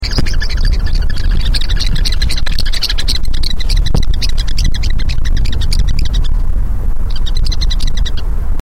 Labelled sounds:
Campo Miner (Geositta poeciloptera)
- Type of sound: song
- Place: Cristalina, Goiás, Brazil
- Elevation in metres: 1
- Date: 2009-07-29 11:00
- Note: Espaço de terra com manejo de soja - área seca na margem direita do córrego Cristal